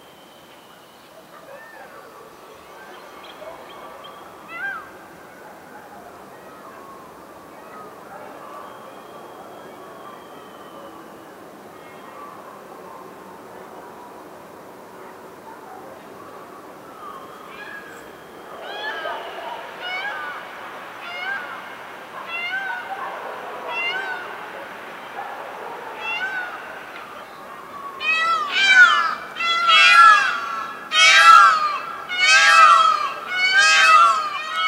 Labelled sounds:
Indian Peafowl (Pavo cristatus)
- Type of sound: song